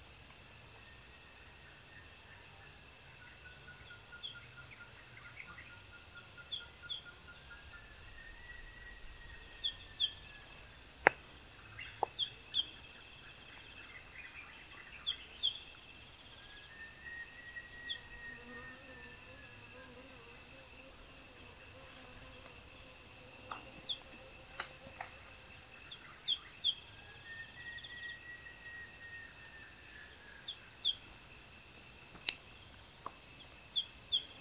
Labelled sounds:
Chocolate-backed Kingfisher (Halcyon badia)
- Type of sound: song
- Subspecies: obscuridorsalis
- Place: Atewa Ridge, Ghana
- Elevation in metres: 600
- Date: 2021-10-30 12:30